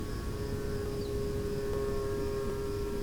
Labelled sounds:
Ortolan Bunting (Emberiza hortulana)
- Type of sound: nocturnal flight call
- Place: Leno, Provincia di Brescia, Lombardia, Italy
- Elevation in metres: 70
- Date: 2022-08-24 02:00